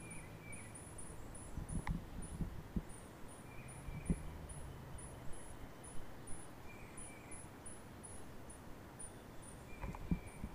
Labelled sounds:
Tufted Titmouse (Baeolophus bicolor)